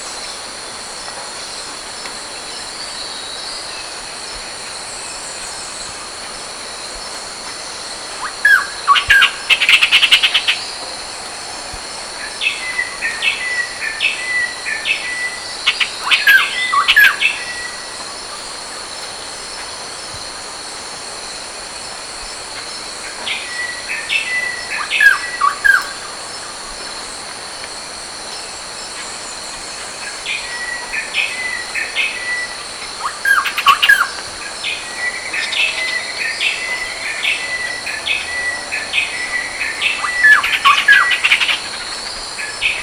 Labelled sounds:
Bold-striped Tit-Babbler (Mixornis bornensis)